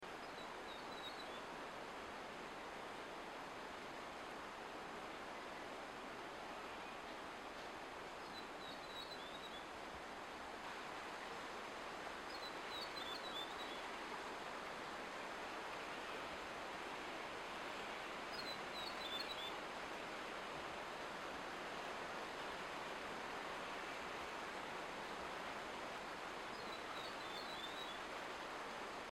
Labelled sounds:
Tomtit (Petroica macrocephala)
- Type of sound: call
- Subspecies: toitoi
- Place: Waitakere, Auckland, New Zealand
- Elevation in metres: 60
- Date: 2013-11-30 10:00
- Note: A male calling in a forest beside a creek